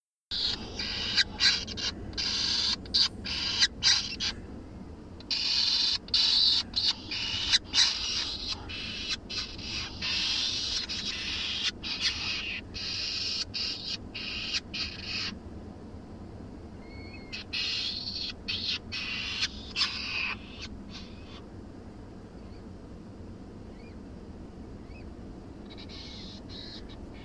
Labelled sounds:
Wedge-rumped Storm Petrel (Hydrobates tethys)
- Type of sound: call, song
- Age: adult
- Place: Tocopilla (near El Loa), Tocopilla, Antofagasta, Chile
- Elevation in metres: 60
- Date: 2024-02-02 01:30
- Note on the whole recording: discovery of the first continental colony for this species. Birds were singing from under rock piles. On this recording, at least two birds are singing. Beside the 'song', some soft calls can be heard (chicks?) The birds were not seen singing, but using flashlight and searching from where the songs were coming from, we could see and identify Wedge-rumped Storm-Petrel